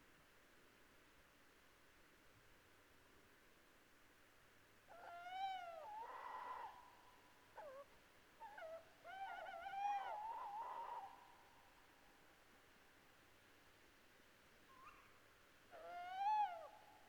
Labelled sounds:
Tawny Owl (Strix aluco)